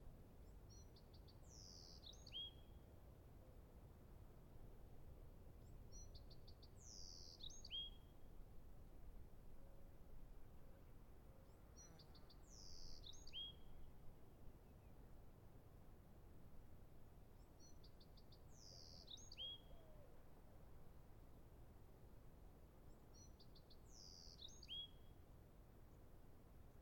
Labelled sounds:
Bewick's Wren (Thryomanes bewickii)
- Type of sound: song
- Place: Texas (near Fort Davis), Jeff Davis County, Texas, United States
- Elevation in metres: 1900
- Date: 2017-03-14 09:00
- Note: Can anyone help me identify this songbird? I recorded it near Davis Mountain State Park in Fort Davis, TX